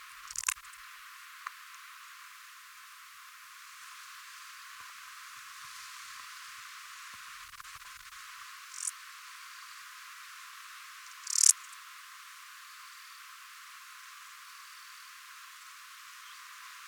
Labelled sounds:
Stal's Saddle Bush-cricket (Lluciapomaresius stalii)
- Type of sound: calling song